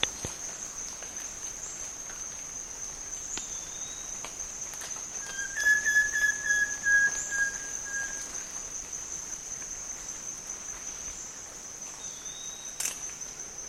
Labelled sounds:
Streak-chested Antpitta (Hylopezus perspicillatus)
- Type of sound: song
- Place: Plantation Trail, Panama
- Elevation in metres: 170
- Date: 2012-11-19 10:30